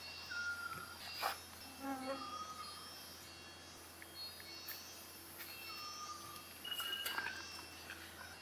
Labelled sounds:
Screaming Piha (Lipaugus vociferans)
- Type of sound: call
- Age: adult
- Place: Sinop, Mato Grosso, Rio azul, Brazil
- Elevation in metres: 320
- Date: 2022-09-23 15:25
- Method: in the hand